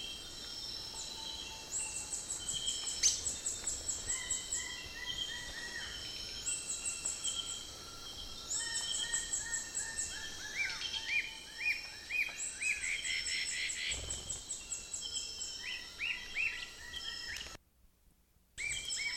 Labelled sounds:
Pearly Antshrike (Megastictus margaritatus)